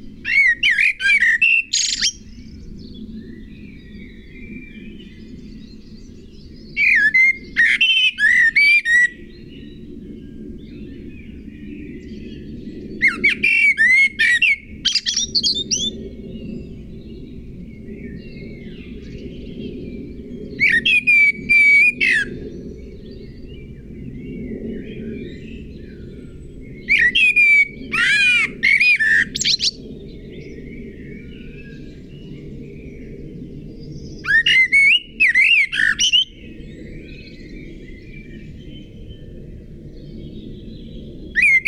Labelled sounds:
Common Blackbird (Turdus merula)
- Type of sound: song